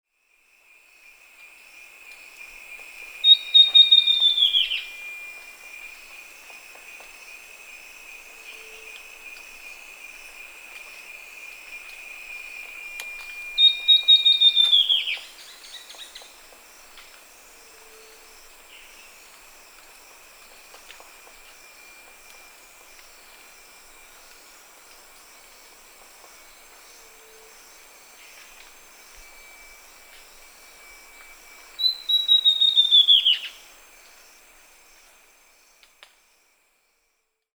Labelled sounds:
Southern Chestnut-tailed Antbird (Sciaphylax hemimelaena)
- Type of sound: canto
- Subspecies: pallens
- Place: Sítio do Seu Esdras - M. Direita, Brazil
- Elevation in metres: 90
- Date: 2018-07-08 11:05